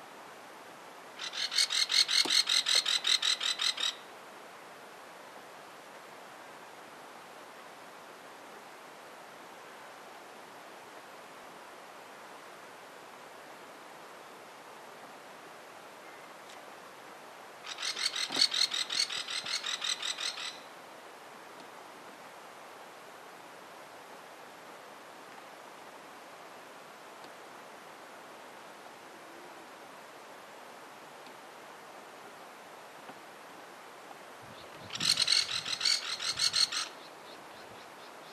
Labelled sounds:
Cardinal Woodpecker (Dendropicos fuscescens)
- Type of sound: call